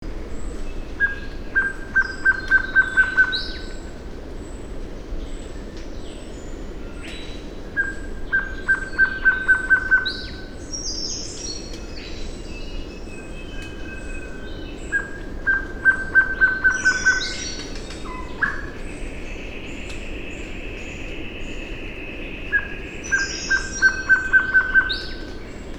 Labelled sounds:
Bower's Shrikethrush (Colluricincla boweri)
- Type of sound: song
- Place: Mt Lewis, Atherton Tableland, Qld, Australia
- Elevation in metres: 1000
- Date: 2011-11-08 09:30